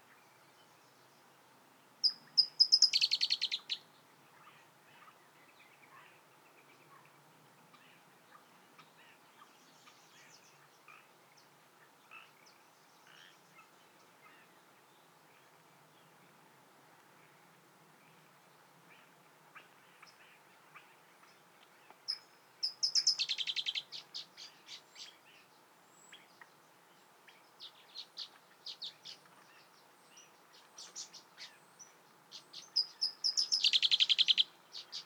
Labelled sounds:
California Towhee (Melozone crissalis)
- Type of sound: song